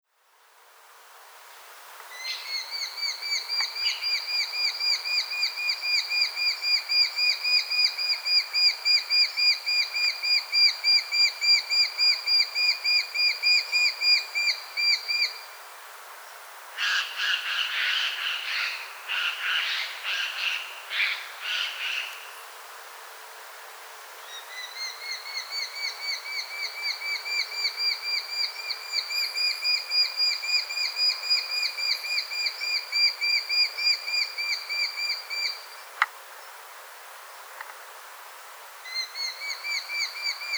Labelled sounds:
Eurasian Hobby (Falco subbuteo)
- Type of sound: call
- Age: juvenile
- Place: Naturpark Stromberg-Heuchelberg, Baden-Württemberg, Germany
- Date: 2014-08-05
- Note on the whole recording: Perched on bare tip of high tree inside mixed forest. Windy with stronger gusts. Morning. Not exact location due to conservation